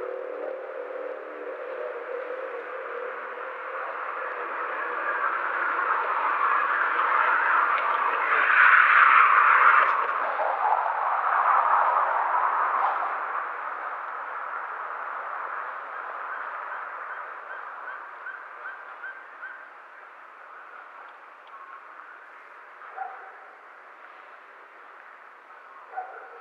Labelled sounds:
Ferruginous Pygmy Owl (Glaucidium brasilianum)
- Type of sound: song